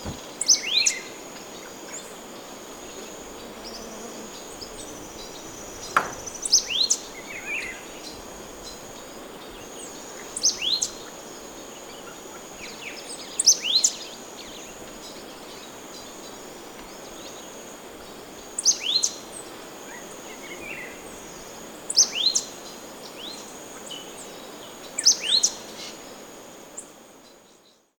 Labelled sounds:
White-lored Euphonia (Euphonia chrysopasta)
- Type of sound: song